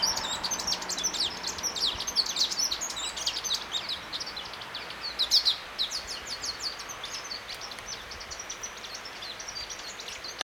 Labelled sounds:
Bronzy Sunbird (Nectarinia kilimensis)
- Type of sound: song
- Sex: male
- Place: Nyanga, Manicaland, Zimbabwe
- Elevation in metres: 2000
- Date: 2015-05-20 17:00
- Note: Harsh song given in response to playback